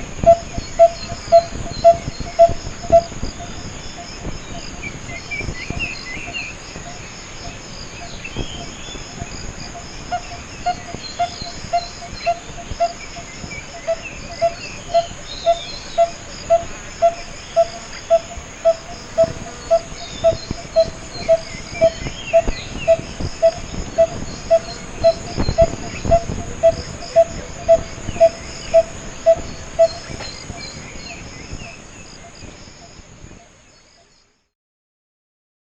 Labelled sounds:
Coppersmith Barbet (Psilopogon haemacephalus)
- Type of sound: song